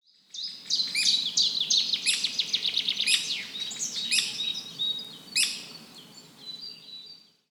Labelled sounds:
Great Spotted Woodpecker (Dendrocopos major)
- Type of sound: call
- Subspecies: poelzami
- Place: Darkesh, Maneh Va Samalqan, North Khorasan Province, Iran
- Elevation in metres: 1600
- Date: 2022-04-30 09:15